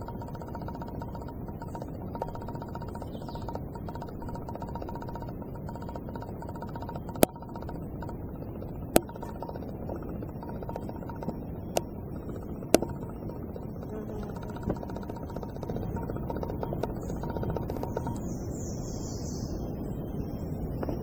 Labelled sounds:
Slate-throated Whitestart (Myioborus miniatus)
- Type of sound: song
- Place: Guáquira, San Felipe, Yaracuy, Venezuela
- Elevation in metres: 1100
- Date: 2018-09-01 10:00
- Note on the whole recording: Día soleado, en el interior del bosque nublado a la orilla de una laguna natural